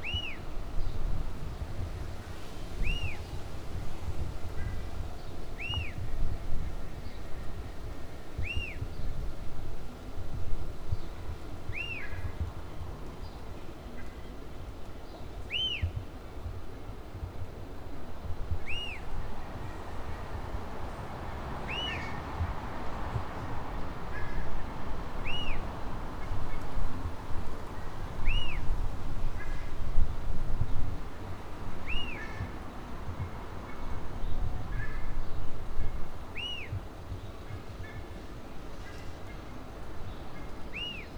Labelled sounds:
Chilean Elaenia (Elaenia chilensis)
- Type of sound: call